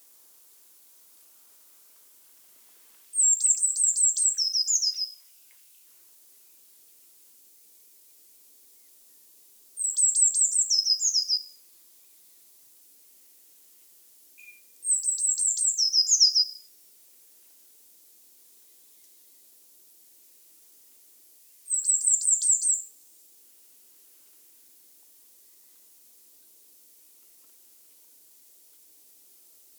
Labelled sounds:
Eurasian Blue Tit (Cyanistes caeruleus)
- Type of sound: song